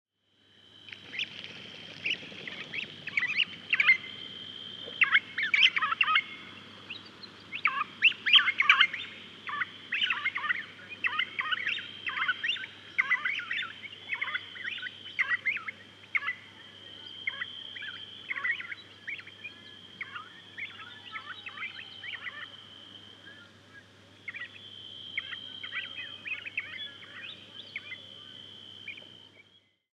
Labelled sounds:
Pink-eared Duck (Malacorhynchus membranaceus)
- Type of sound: call
- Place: Mount Wood Homestead area, Sturt NP, New South Wales, Australia
- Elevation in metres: 130
- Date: 2020-08-28 21:00